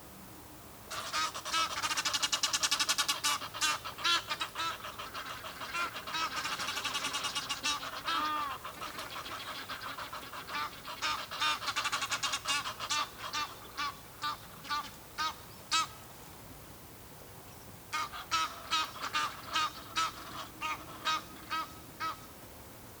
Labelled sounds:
Egyptian Goose (Alopochen aegyptiaca)
- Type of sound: call
- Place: Suedsee, Laupheim, Biberach, Tübingen, Baden-Württemberg, Germany
- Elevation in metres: 500
- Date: 2023-09-19 08:00